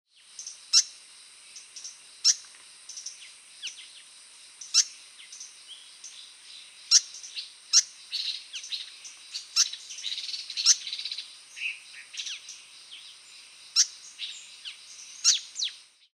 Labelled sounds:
White-throated Fantail (Rhipidura albicollis)
- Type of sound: call
- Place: Old road area. Fraser's Hill (Bukit Fraser), Pahang, Malaysia
- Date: 2014-05-26 17:00